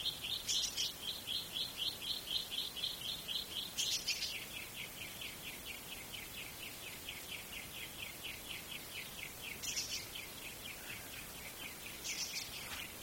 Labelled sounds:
Grey-breasted Spiderhunter (Arachnothera modesta)